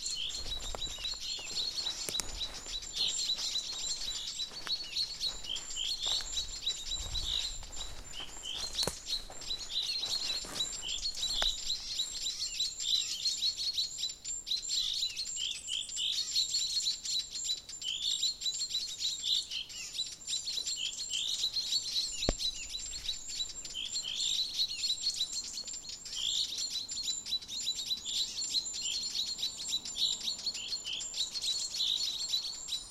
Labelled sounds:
Common Chaffinch (Fringilla coelebs)
- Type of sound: alarm call